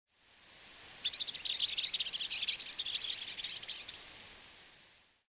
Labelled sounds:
Black-crested Finch (Lophospingus pusillus)
- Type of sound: call
- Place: Alrededores San Jose de Las Salinas, Cordoba, Argentina
- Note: Group taking off from the ground to one tree